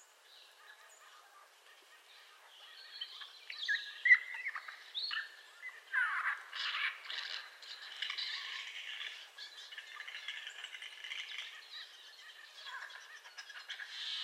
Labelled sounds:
Steller's Jay (Cyanocitta stelleri)
- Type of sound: call